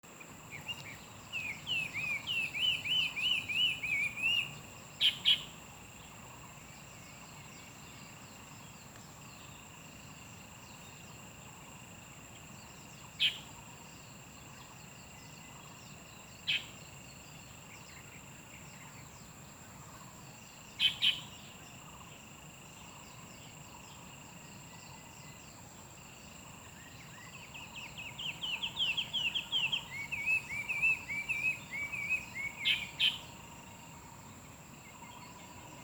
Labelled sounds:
Taiwan Hwamei (Garrulax taewanus)
- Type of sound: song
- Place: Taiwan, New Taipei City
- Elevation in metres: 10
- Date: 2020-04-01 12:01